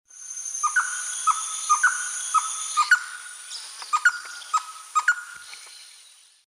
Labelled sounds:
Thrush-like Wren (Campylorhynchus turdinus)
- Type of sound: song
- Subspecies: hypostictus
- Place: Sucumbíos: Imuyacocha (Lagartococha), Ecuador
- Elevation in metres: 190